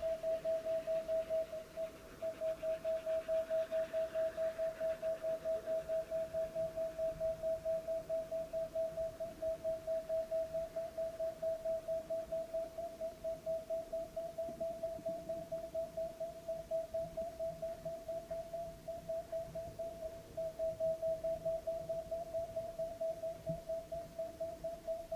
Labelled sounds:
Boreal Owl (Aegolius funereus)